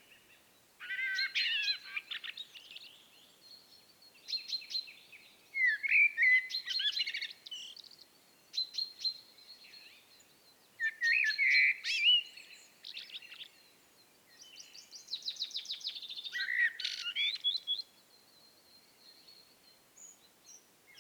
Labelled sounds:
Common Blackbird (Turdus merula)
- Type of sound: song